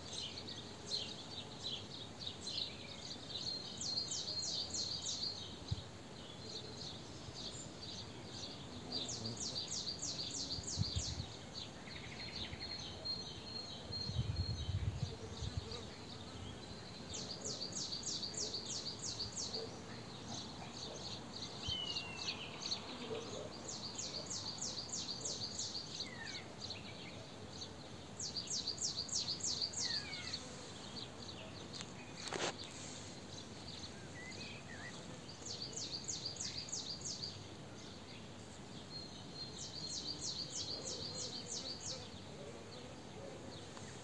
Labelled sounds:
Coal Tit (Periparus ater)
- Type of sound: song